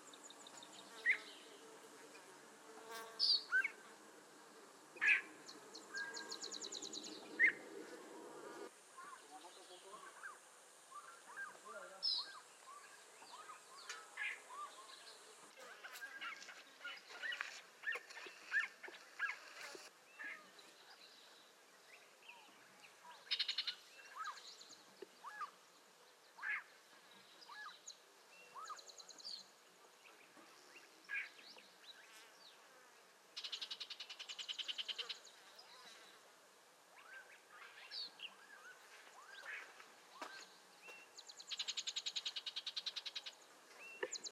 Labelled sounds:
Elegant Quail (Callipepla douglasii)